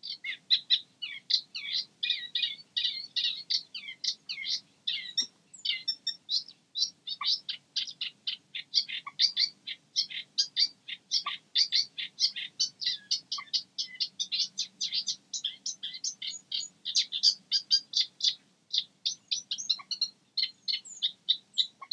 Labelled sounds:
Eurasian Reed Warbler (Acrocephalus scirpaceus)
- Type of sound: song